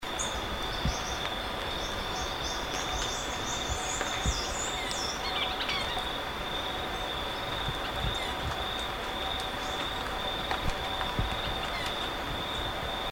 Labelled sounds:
Chestnut-breasted Chlorophonia (Chlorophonia pyrrhophrys)
- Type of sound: call
- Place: Parque Natural Tatama, Colombia
- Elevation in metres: 2500
- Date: 2013-03-25 08:30